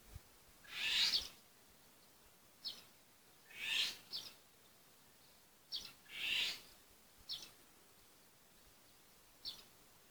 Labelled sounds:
Eurasian Golden Oriole (Oriolus oriolus)